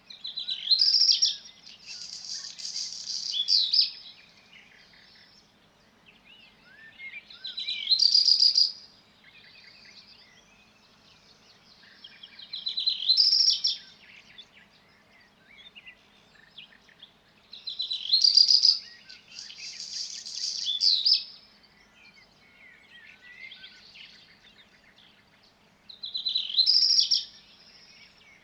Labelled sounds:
Black Redstart (Phoenicurus ochruros)
- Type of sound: song